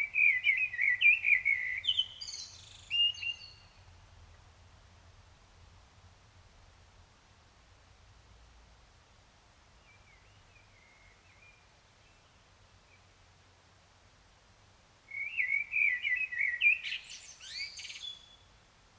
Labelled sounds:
Common Blackbird (Turdus merula)
- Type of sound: song